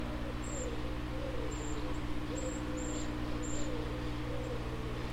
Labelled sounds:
Short-toed Treecreeper (Certhia brachydactyla)
- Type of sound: call, song
- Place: Baix Camp (near Cambrils), Tarragona, Catalunya, Spain
- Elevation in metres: 0
- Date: 2020-06-08 09:00
- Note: Possibly from the same group of Short-toed treecreepers (08/06/2020): (pls accept my apologies since perhaps it would've been better to present them all in one a sound file; rookie mistake)